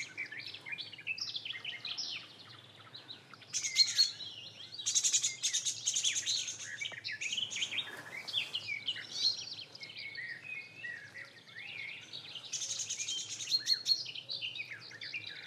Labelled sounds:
Song Thrush (Turdus philomelos)
- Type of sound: alarm call